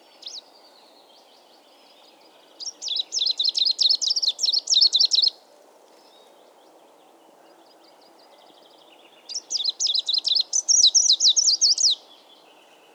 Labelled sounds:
Greenish Warbler (Phylloscopus trochiloides)
- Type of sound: call, song
- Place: Holmögadd, Västerbottens län, Sweden
- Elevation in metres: 0
- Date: 2018-05-19 05:00